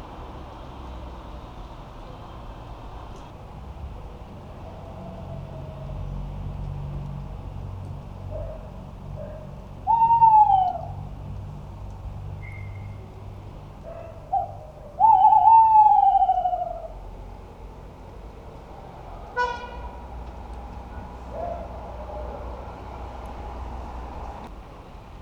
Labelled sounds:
Tawny Owl (Strix aluco)
- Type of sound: song